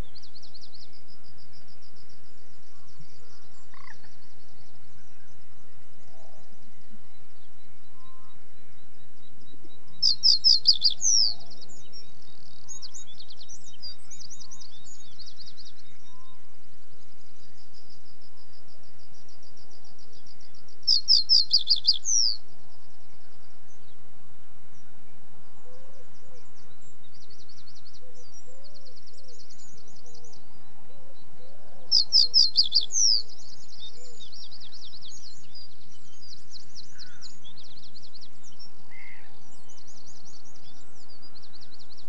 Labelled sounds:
Common Reed Bunting (Emberiza schoeniclus)
- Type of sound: song